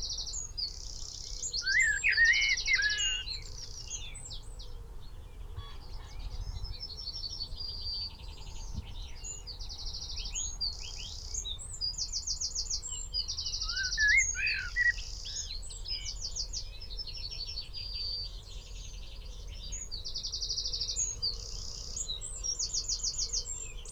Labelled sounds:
Common Blackbird (Turdus merula)
- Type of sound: song